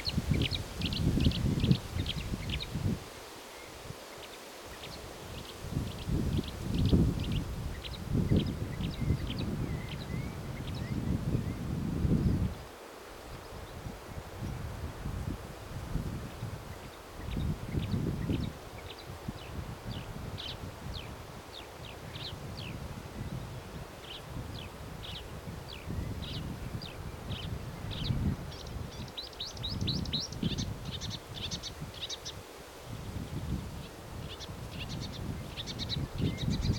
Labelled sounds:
Marsh Warbler (Acrocephalus palustris)
- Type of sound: song